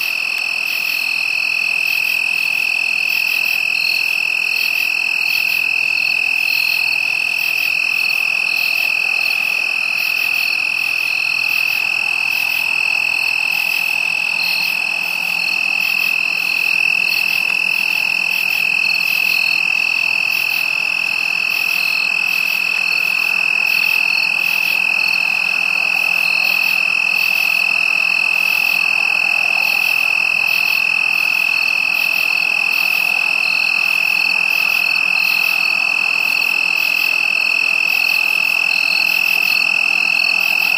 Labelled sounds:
Broad-winged Tree Cricket (Oecanthus latipennis)
- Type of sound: calling song